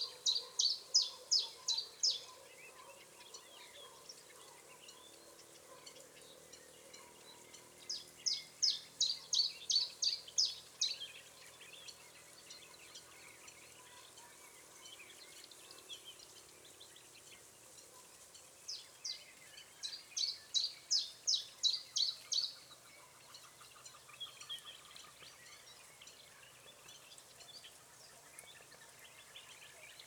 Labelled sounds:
Common Chiffchaff (Phylloscopus collybita)
- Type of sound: song